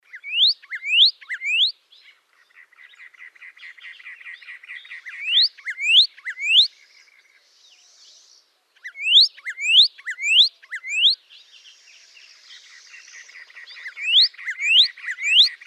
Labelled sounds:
Pyrrhuloxia (Cardinalis sinuatus)
- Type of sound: song
- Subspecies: sinuatus
- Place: Portal, Arizona, United States
- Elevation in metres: 1400
- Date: 2015-04-23 08:25
- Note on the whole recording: male singing from a high utility wire, having just changed song types as I started, and changing again a couple of times